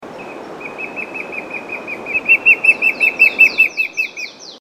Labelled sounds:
Western Fire-eye (Pyriglena maura)
- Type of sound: song
- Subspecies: marcapatensis
- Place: Quitacalzones, Manu road, Peru
- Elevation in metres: 750
- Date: 2010-07-21